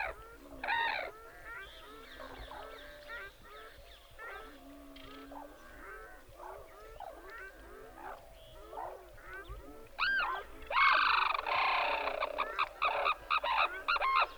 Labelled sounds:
Sarus Crane (Antigone antigone)
- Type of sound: call